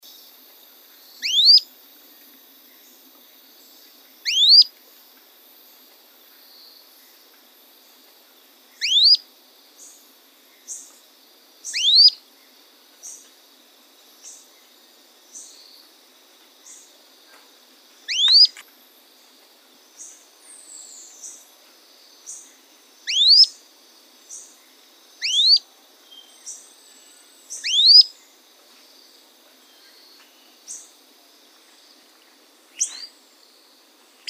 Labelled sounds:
Blue-crowned Manakin (Lepidothrix coronata)
- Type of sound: call
- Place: Tunnel near Tarapoto, San Martin, Peru
- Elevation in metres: 1100
- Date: 2009-12-24 09:45
- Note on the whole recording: calls from a female plumaged bird